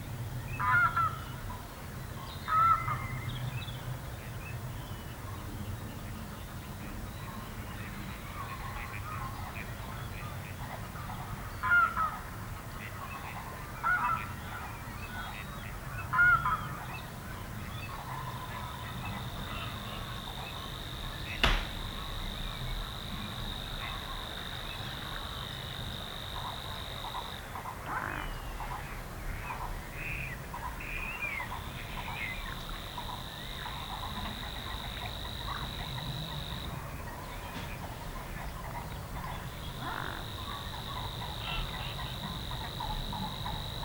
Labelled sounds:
Savi's Warbler (Locustella luscinioides)
- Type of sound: song